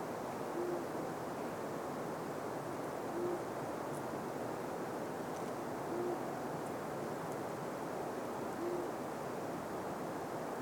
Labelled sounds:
Long-eared Owl (Asio otus)
- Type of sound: song